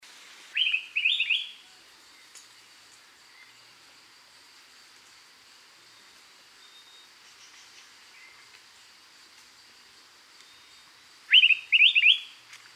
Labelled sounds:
Araripe Manakin (Antilophia bokermanni)
- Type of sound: song
- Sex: male
- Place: Barbalha, CE. Arajara Park, Brazil
- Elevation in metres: 950
- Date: 2001-11-15 15:39
- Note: secondary forest on slope of escarpment near the Arajara Park